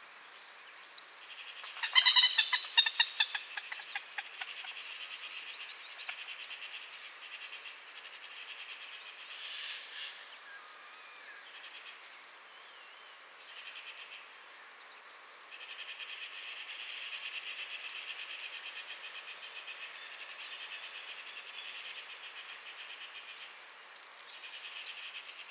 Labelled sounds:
Common Chiffchaff (Phylloscopus collybita)